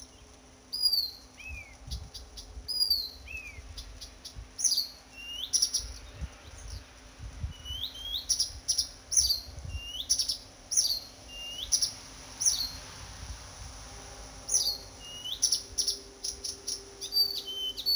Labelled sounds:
Blyth's Reed Warbler (Acrocephalus dumetorum)
- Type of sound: song